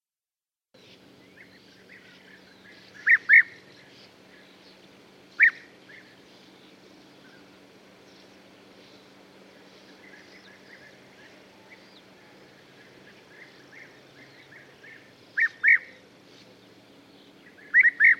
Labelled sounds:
European Bee-eater (Merops apiaster)
- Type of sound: call
- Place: Kócsújfalu, Hortobágy, Hungary
- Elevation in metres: 110
- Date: 2009-07-18 06:14
- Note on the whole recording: Calls from a small breeding colony